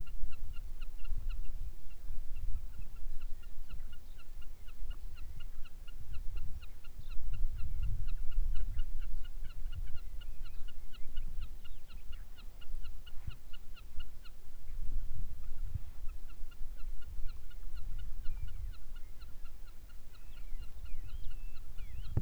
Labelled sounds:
Common Snipe (Gallinago gallinago)